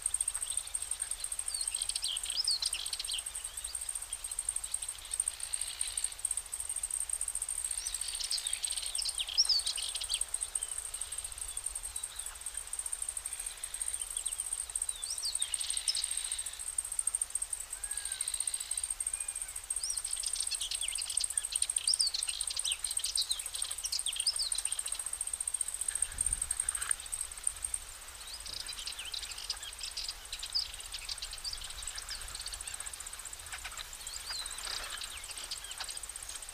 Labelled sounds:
Sardinian Warbler (Curruca melanocephala)
- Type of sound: song